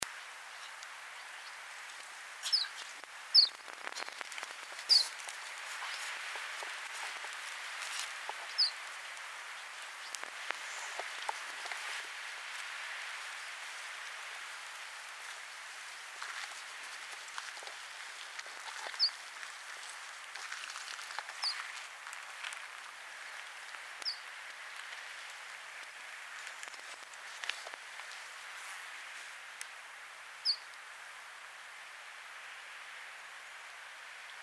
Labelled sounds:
Rufous-webbed Bush Tyrant (Cnemarchus rufipennis)
- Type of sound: call
- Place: Above Lagunas Llanganuco, Huascaran NP, Llanganuco Sector, Ancash dept., Peru
- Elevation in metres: 4000
- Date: 2012-06-05 11:15
- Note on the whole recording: Calls in response to playback from a bird perched <1m in small shrubs in open scrub around rock corral. Wind. Photo: